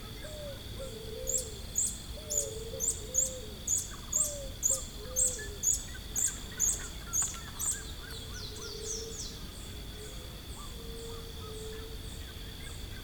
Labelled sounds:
Planalto Hermit (Phaethornis pretrei)
- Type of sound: song
- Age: adult
- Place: Taquaral de Goiás, Taquaral de Goiás, Goiás, Brazil
- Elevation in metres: 750
- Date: 2023-07-20 6:51
- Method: in the hand